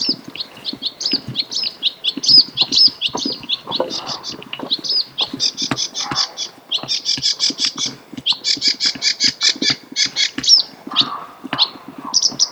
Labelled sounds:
Sedge Warbler (Acrocephalus schoenobaenus)